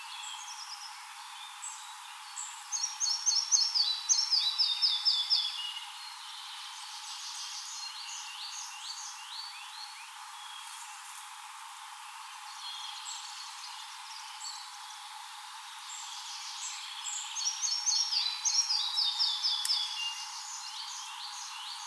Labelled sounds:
Red-breasted Flycatcher (Ficedula parva)
- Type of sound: song